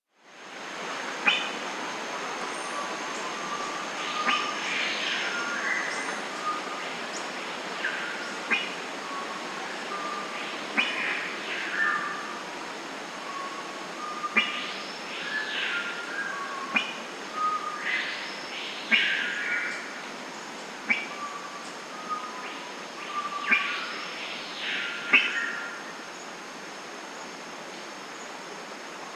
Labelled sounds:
Razor-billed Curassow (Mitu tuberosum)
- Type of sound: call
- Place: Pantiacolla Lodge, Madre de Dios, Peru
- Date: 2009-07-29 08:00
- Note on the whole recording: ID certainty 100%. (Archiv. tape 546 side A track 77 seq. A)